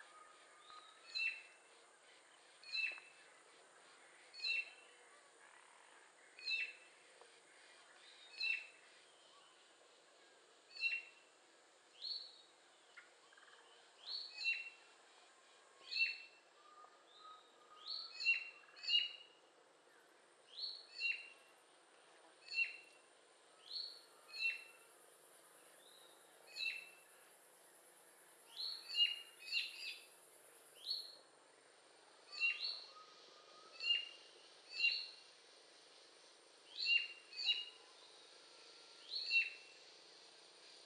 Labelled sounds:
Hauxwell's Thrush (Turdus hauxwelli)
- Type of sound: song